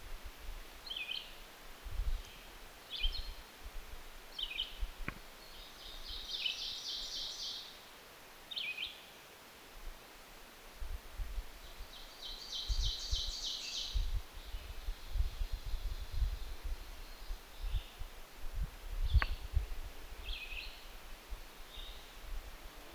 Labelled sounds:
Red-eyed Vireo (Vireo olivaceus)
- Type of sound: song
- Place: Tennessee (near Caryville), Anderson County, Tennessee, United States
- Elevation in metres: 1000
- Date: 2017-06-17 07:30